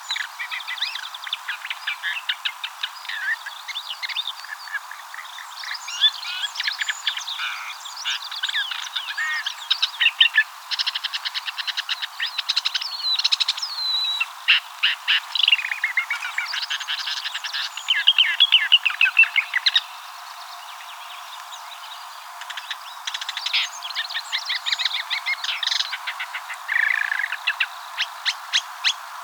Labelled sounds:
Brown Shrike (Lanius cristatus)
- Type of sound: call
- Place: Tankhoy, Kabansky District, Zapovednik Reserve, Buryatiya Republits, Russia, Russian Federation
- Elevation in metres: 525
- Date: 2018-05-31 06:57